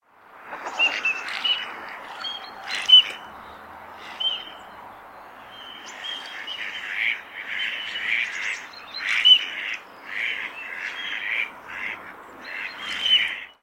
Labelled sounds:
Mallard (Anas platyrhynchos)
- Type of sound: song
- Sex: male
- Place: Jyväskylä, Central Finland, Finland
- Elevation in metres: 80
- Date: 2007-03-08 07:00